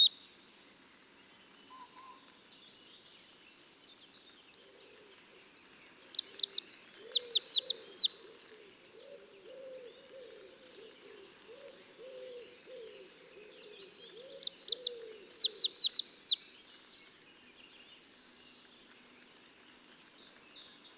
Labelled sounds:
Greenish Warbler (Phylloscopus trochiloides)
- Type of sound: song